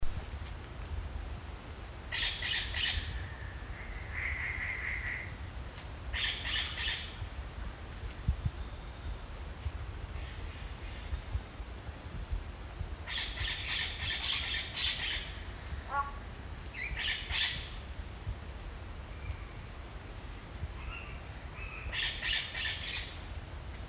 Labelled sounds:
Red-billed Parrot (Pionus sordidus)
- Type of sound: flight call
- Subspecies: saturatus
- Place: Magdalena: San Lorenzo ridge, Sierra Nevada de Santa Marta, Colombia
- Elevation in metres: 2175
- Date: 2007-02-15 15:45